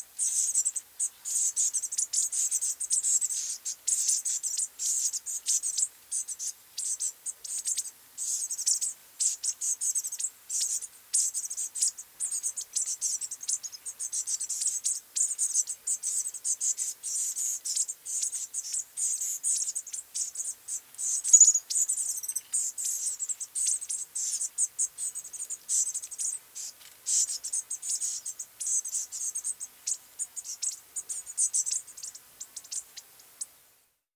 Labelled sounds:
American Bushtit (Psaltriparus minimus)
- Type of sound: call